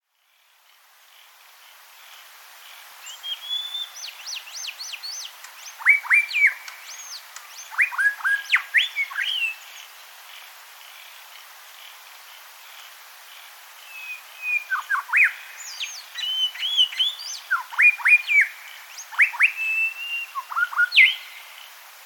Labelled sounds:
Grey Shrikethrush (Colluricincla harmonica)
- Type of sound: song
- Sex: male
- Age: adult
- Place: Goulburn River, Upper Hunter, New South Wales, Australia
- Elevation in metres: 280
- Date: 2021-07-13 09:00
- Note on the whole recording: Two birds low down in eucalypt near river on a crisp, sunny mid-winter morning. Adult male singing to female. High pass filter applied to eliminate low hum of distant farm machinery